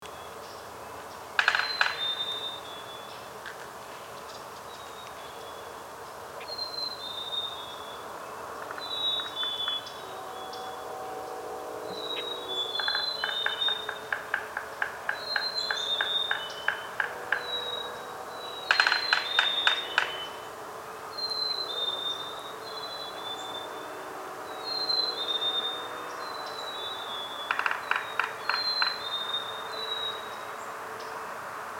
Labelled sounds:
Yellow-bellied Sapsucker (Sphyrapicus varius)
- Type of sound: drumming
- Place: Lake Bemidji State Park, Beltrami, Minnesota, United States
- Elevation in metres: 420
- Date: 2013-05-06 9:10